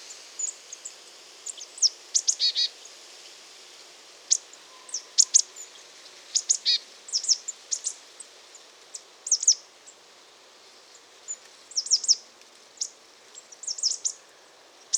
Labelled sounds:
Marsh Tit (Poecile palustris)